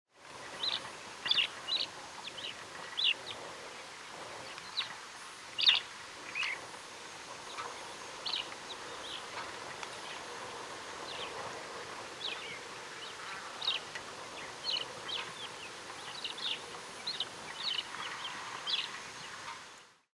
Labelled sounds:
Grey-backed Sparrow-Lark (Eremopterix verticalis)
- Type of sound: call
- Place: Etosha National Park, Namibia
- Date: 2016-11-14 10:00